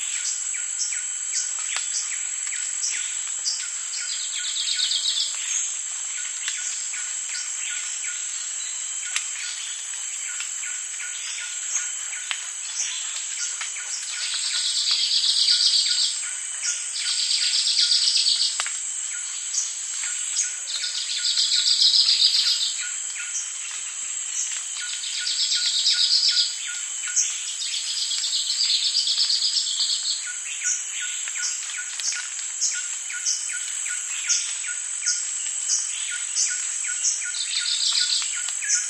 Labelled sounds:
Arctic Warbler (Phylloscopus borealis)